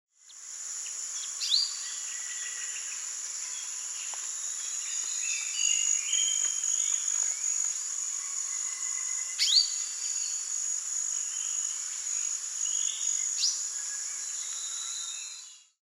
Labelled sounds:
Red-throated Sunbird (Anthreptes rhodolaemus)
- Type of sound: call
- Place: Kawag Danum, Sabah, Borneo, Malaysia
- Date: 2017-02-18 10:30